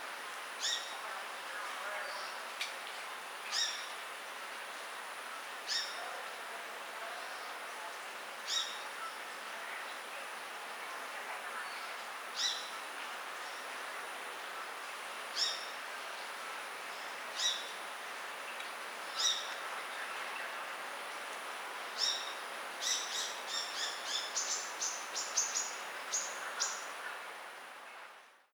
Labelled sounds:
Brown-throated Sunbird (Anthreptes malacensis)
- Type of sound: call